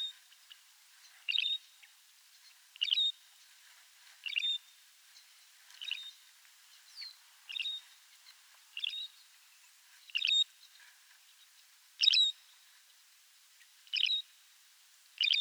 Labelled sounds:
Loggerhead Shrike (Lanius ludovicianus)
- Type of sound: song